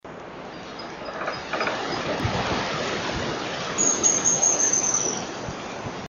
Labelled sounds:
Ochraceous Piculet (Picumnus limae)
- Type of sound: song
- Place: Barbalha, Chapado do Araripe, south of Ceará State., Brazil
- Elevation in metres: 740
- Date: 2004-08-08